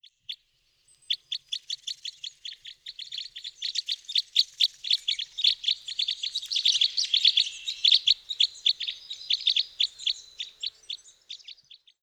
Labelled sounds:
Red Crossbill (Loxia curvirostra)
- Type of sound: call, flight call
- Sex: male
- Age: juvenile
- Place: Norra Långsbo, Delsbo, Hälsingland, Sweden
- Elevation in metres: 50
- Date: 2021-07-02 08:08
- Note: Recorded: General observations: Pine trees grow close to some buildings and a yard. One adult male red crossbill and two juvenile forage in a pine tree, then lift off and is joined by several more crossbills. Approximately ten crossbills fly off to the northeast. Clear skies. Temperature: 15°C/59°F. Easterly wind, light breeze. Other distinguishable species: Sound classification and rendering: Martin, 2021, Crossbill Call Types in the Palearctic - a Birders Perspective, AvesRares Blog, link; NatureGuides, 2020, Birds of Western Palearctic, AppStore Recording equipment: Dodotronic Hi-sound Stereo AOL Parabolic Microphone, Sony PCM-A10 Recorder